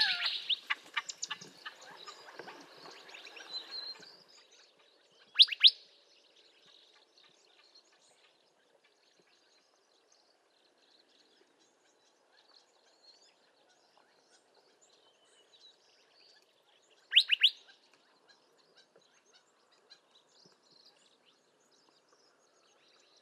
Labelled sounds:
Curve-billed Thrasher (Toxostoma curvirostre)
- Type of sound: call